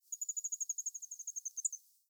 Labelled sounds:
Yellow-bridled Finch (Melanodera xanthogramma)
- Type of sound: flight call
- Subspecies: barrosi
- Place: La Gran Vega del Marmolejo, Cordillera, Región Metropolitana, Chile
- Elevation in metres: 3500
- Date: 2018-02-17 14:00